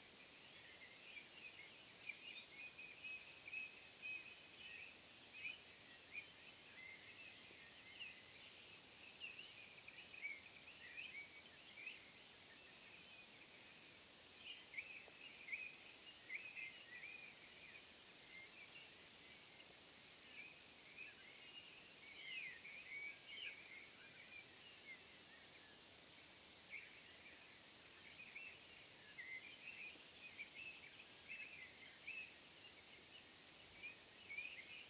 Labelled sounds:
Common Grasshopper Warbler (Locustella naevia)
- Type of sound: song